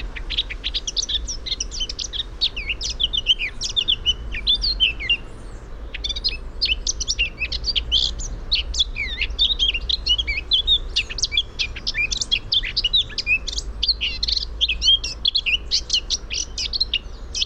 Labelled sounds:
Eurasian Blackcap (Sylvia atricapilla)
- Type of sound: song